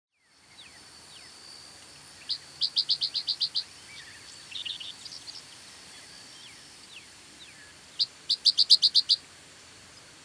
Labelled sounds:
Dickcissel (Spiza americana)
- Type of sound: call, song
- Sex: male
- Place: south of Kingsville, Kleberg County, Texas, United States
- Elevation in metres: 10
- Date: 2015-05-15 10:11
- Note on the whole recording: calls at 1:03